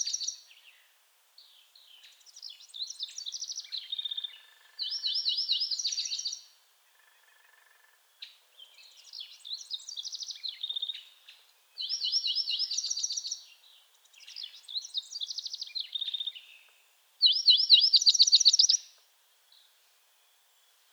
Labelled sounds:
Yellow-eyed Junco (Junco phaeonotus)
- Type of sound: song